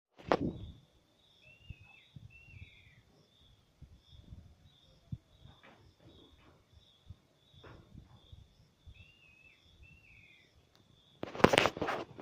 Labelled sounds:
Montane Nightjar (Caprimulgus poliocephalus)
- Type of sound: song
- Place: Ngoroi road Rongai near Ngong Hills Forest, Kenya
- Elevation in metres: 1800
- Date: 2019-01-16 19:53